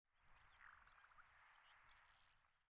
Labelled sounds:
Black-bellied Sandgrouse (Pterocles orientalis)
- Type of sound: flight call
- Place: Campo de Belchite (near Codo), Zaragoza, Aragón, Spain
- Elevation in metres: 340
- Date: 2022-04-10 8:00